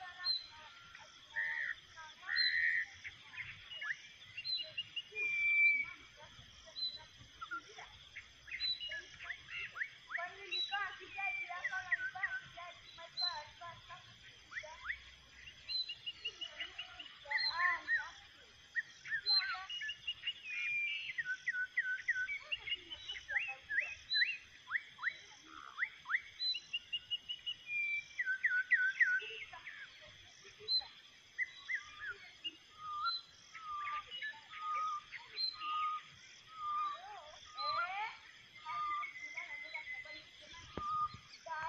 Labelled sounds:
Rüppell's Robin-Chat (Cossypha semirufa)
- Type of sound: imitation